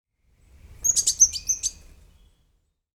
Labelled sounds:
Coal Tit (Periparus ater)
- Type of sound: call
- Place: Belvis, Aude, Occitanie, France
- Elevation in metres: 1000
- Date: 2023-04-10 12:05
- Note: dcr302 + stereo clippy em172